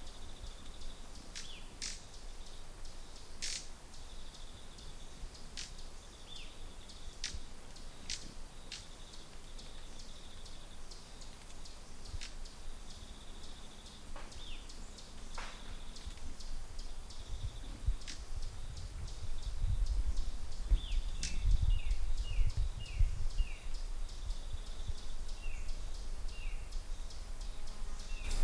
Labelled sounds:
Lesser Violetear (Colibri cyanotus)
- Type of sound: call